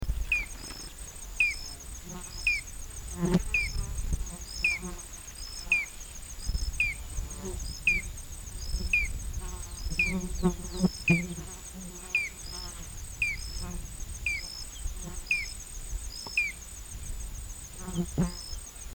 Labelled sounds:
Collared Crescentchest (Melanopareia torquata)
- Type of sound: song
- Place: Aguara Nu, Paraguay
- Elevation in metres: 440
- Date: 1997-12-03
- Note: Previously published on AVoCet as AV8143. Certainty: 100%. ID determined by: not specifically indicated; recordist normally sees birds recorded and indicates if any question; distinctive